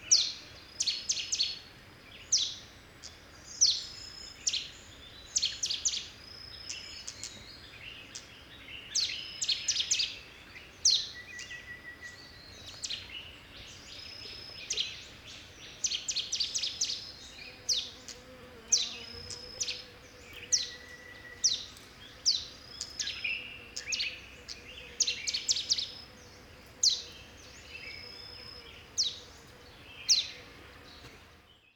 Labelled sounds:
Rufescent Prinia (Prinia rufescens)